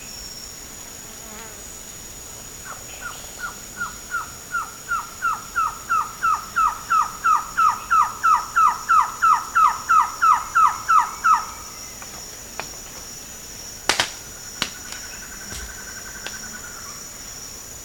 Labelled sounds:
Green-backed Trogon (Trogon viridis)